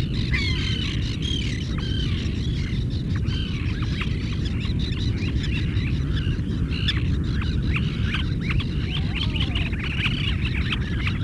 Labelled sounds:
Semipalmated Plover (Charadrius semipalmatus)
- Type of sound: call